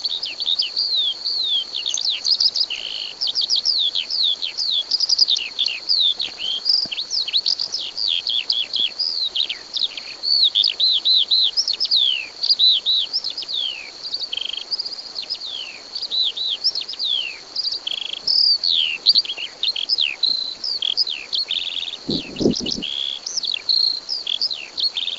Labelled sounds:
Eurasian Skylark (Alauda arvensis)
- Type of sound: song